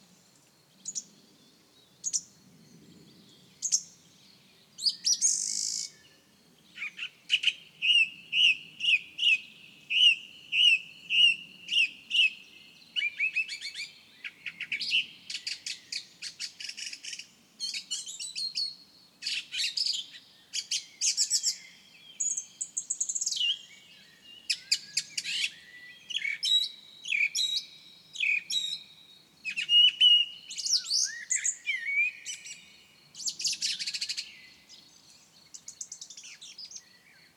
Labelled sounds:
Song Thrush (Turdus philomelos)
- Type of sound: song
- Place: Arrondissement de Montbard (near Pouillenay), Côte-d'Or, Bourgogne-Franche-Comté, France
- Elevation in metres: 380
- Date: 2023-06-08 04:48